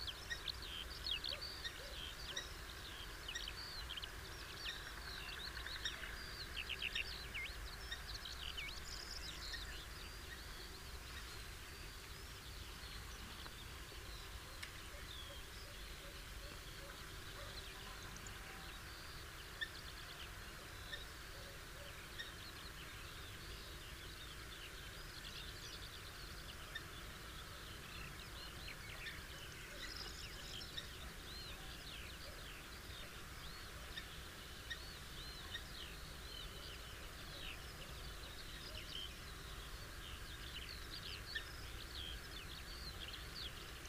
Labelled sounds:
Eurasian Hobby (Falco subbuteo)
- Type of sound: call